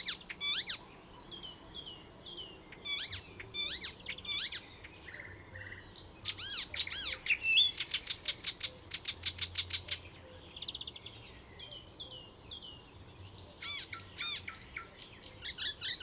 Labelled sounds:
Icterine Warbler (Hippolais icterina)
- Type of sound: song